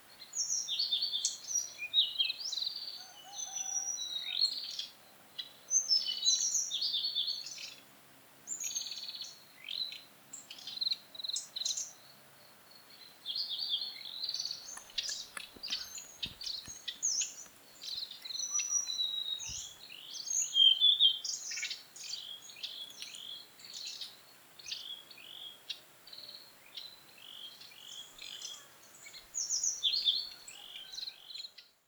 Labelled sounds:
Hainan Blue Flycatcher (Cyornis hainanus)